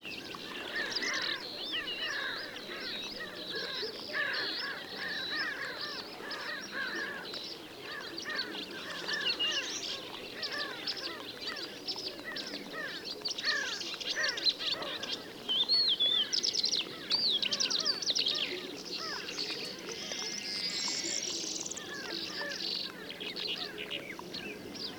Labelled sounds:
Pin-tailed Sandgrouse (Pterocles alchata)
- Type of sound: call
- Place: Trujillo, Cáceres, Extremadura, Spain
- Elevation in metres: 500
- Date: 2013-04-04 17:36